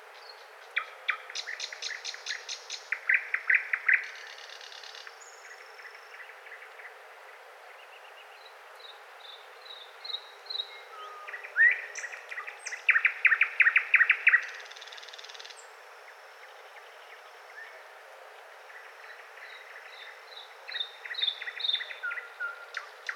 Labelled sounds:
Thrush Nightingale (Luscinia luscinia)
- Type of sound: song